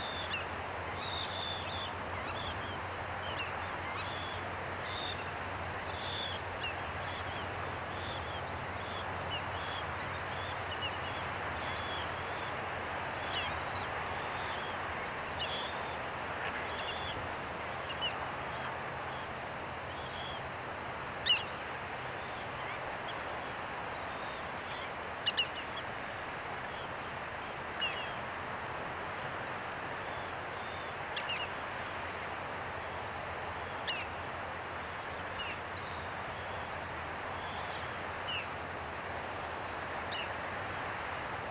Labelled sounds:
Ruddy Turnstone (Arenaria interpres)